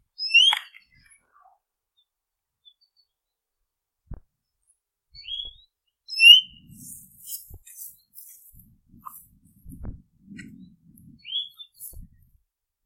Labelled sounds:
Iiwi (Drepanis coccinea)
- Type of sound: song
- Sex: male
- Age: adult
- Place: Island of Hawai'i (near Hilo), Hawaii County, Hawaii, United States
- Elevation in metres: 1700
- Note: Pu'u O'o trail Tascam DR-05 Audacity